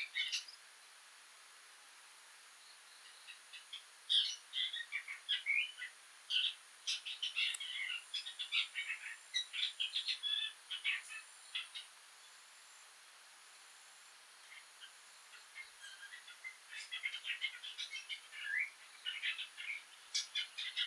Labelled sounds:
Thick-billed Warbler (Arundinax aedon)
- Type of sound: song